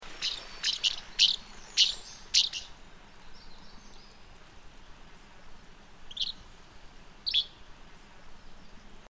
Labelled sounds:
Yellow-bellied Flycatcher (Empidonax flaviventris)
- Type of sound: call
- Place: Moose Brook, Coos Co., New Hampshire, United States
- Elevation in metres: 640
- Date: 2011-05-26 10:20
- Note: natural vocalization; calls from one bird aggressively chasing another, with one 'brrrrt' call and one song at the end of the cut